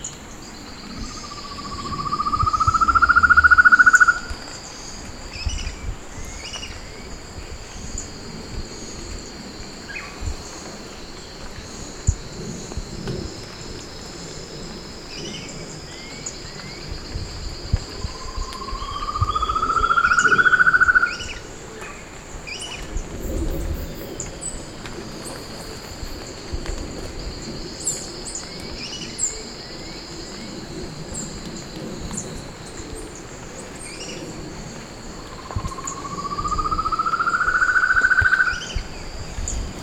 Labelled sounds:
Rufous-tailed Antthrush (Chamaeza ruficauda)
- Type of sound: song
- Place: Paraty, Rio de Janeiro, Brazil
- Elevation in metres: 1100
- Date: 2016-12-19 07:00